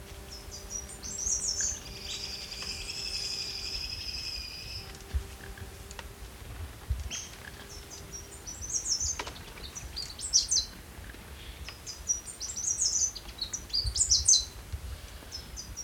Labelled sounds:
White-lored Warbler (Myiothlypis conspicillata)